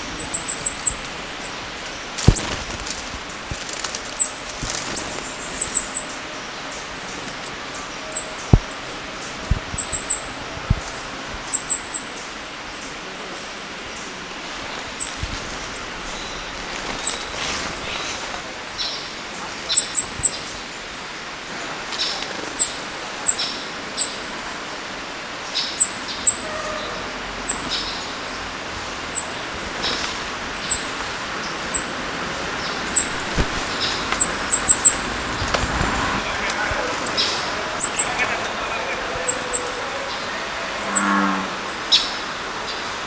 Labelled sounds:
Western Spindalis (Spindalis zena)
- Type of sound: call